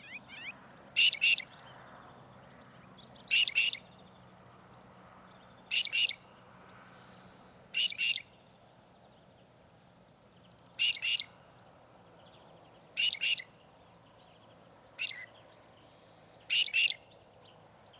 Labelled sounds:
Great Grey Shrike (Lanius excubitor)
- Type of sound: song